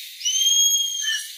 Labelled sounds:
Rusty-margined Flycatcher (Myiozetetes cayanensis)
- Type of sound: call
- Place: Cristalino Jungle Lodge, MT, Brazil
- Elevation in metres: 260
- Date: 2017-10-22 07:00